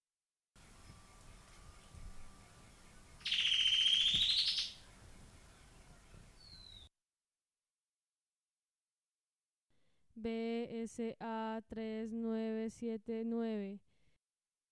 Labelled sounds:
Striped Woodcreeper (Xiphorhynchus obsoletus)
- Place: PNN Chiribiquete, Solano, Caquetá, Colombia
- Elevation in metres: 350
- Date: 2000-01-01